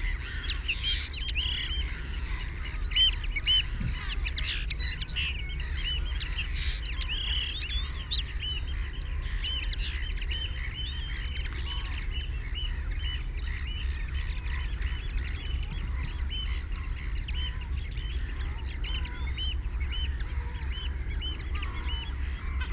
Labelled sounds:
Common Linnet (Linaria cannabina)